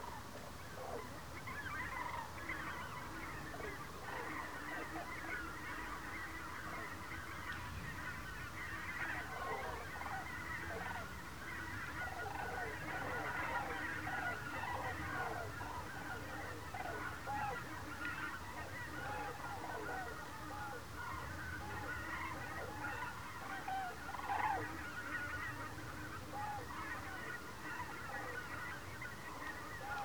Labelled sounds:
Common Crane (Grus grus)
- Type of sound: nocturnal flight call
- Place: Hachmühlen, Niedersachsen, Germany
- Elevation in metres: 110
- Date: 2021-02-28 22:58